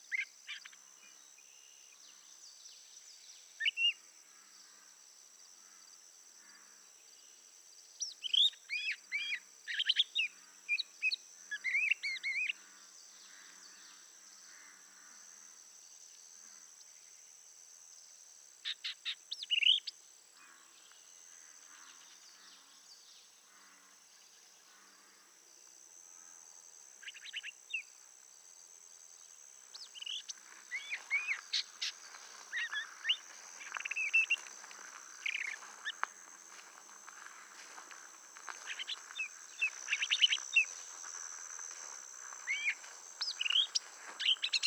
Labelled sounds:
Crissal Thrasher (Toxostoma crissale)